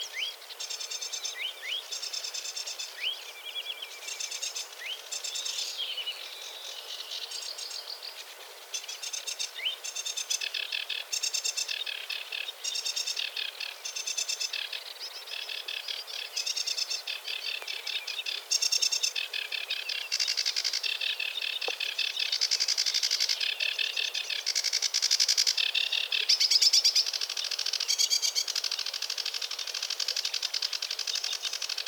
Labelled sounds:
Sedge Warbler (Acrocephalus schoenobaenus)
- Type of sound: song